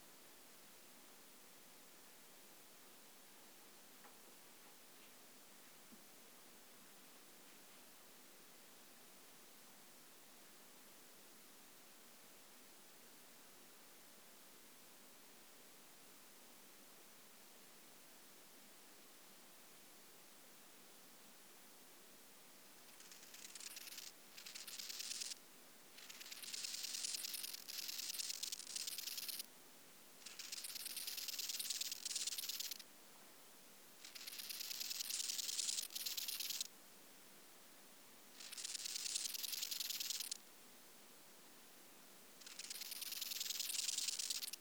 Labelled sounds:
Eisentraut's Bow-winged Grasshopper (Chorthippus eisentrauti)
- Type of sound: calling song